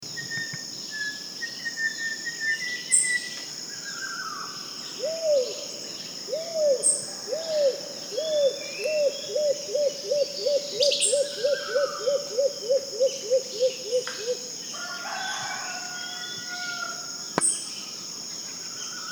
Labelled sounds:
Rose-crowned Fruit Dove (Ptilinopus regina)
- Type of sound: song
- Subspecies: xanthogaster
- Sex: male
- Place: Tanimbar Islands: Site 1 Yamdena, Maluku, Indonesia
- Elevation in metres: 40
- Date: 2012-08-19 06:40